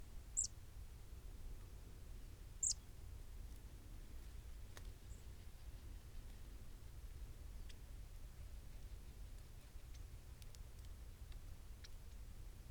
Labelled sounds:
Long-tailed Tit (Aegithalos caudatus)
- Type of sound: call
- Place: Ryedale District (near West Heslerton), North Yorkshire, England, United Kingdom
- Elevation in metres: 170
- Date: 2015-10-07 08:31